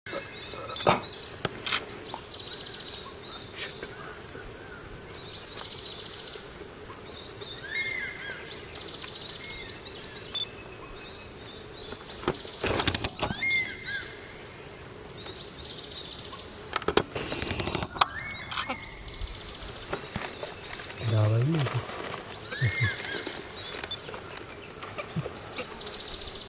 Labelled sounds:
Crested Serpent Eagle (Spilornis cheela)
- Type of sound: call
- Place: Thane, Maharashtra, India
- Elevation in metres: 10
- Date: 2013-12-12 11:00